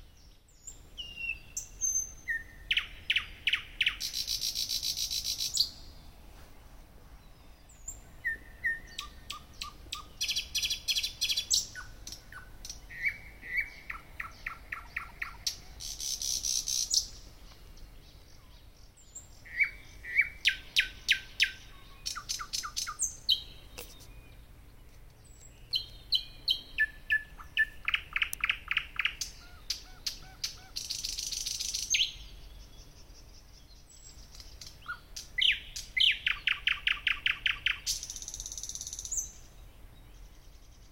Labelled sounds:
Thrush Nightingale (Luscinia luscinia)